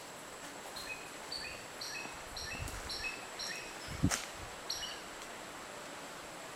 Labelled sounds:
Groove-billed Ani (Crotophaga sulcirostris)
- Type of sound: call
- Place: Amatique Bay Resort & Marina, Izabal, Guatemala
- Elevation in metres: 10
- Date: 2015-05-17 10:30